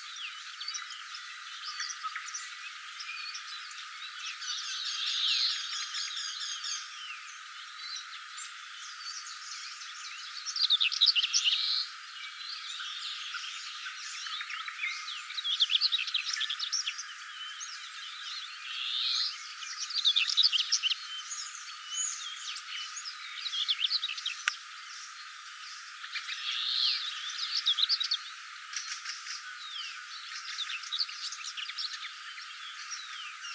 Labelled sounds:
Eurasian Wryneck (Jynx torquilla)
- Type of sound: call